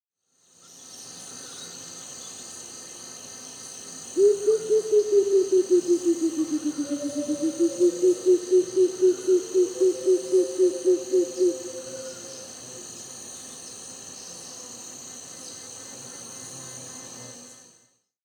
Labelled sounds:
Pheasant Coucal (Centropus phasianinus)
- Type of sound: song
- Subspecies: phasianinus
- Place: Wetherby Rd, Mareeba Shire, Queensland, Australia
- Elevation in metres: 400
- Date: 2020-01-16 09:30